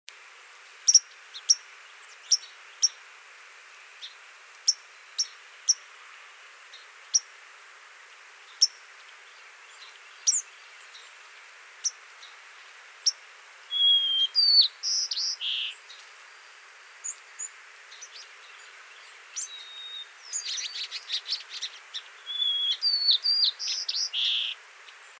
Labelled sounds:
White-crowned Sparrow (Zonotrichia leucophrys)
- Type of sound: call, song
- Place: Columbus, NJ, United States
- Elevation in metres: 10
- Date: 2006-10-31